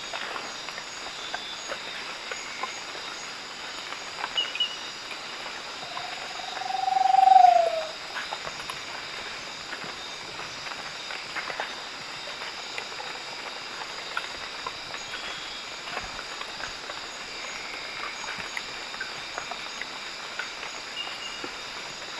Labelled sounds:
Choco Screech Owl (Megascops centralis)
- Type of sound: song